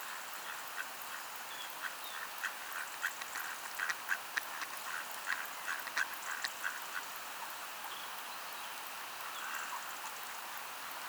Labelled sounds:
Mallard (Anas platyrhynchos)